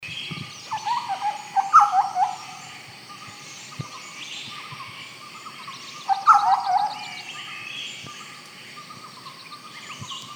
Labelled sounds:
Large Scimitar Babbler (Erythrogenys hypoleucos)
- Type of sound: song
- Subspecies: tickelli
- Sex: female, male
- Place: Bokor National Park, road up to top, Kampot Province, Cambodia
- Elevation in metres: 750
- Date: 2013-03-02 07:12
- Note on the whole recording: This is a duet, so presumably a pair